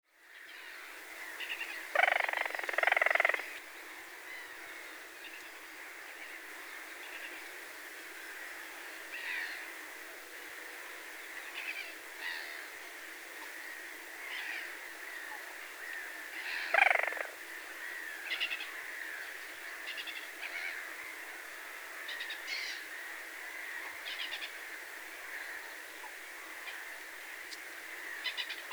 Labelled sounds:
Little Crake (Zapornia parva)
- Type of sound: song
- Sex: female
- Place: Hornborgasjön, Västra Götaland, Sweden
- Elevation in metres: 120
- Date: 1971-06-04 00:00